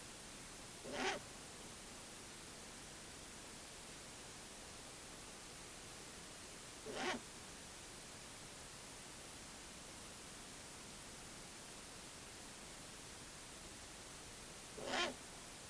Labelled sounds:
Ural Owl (Strix uralensis)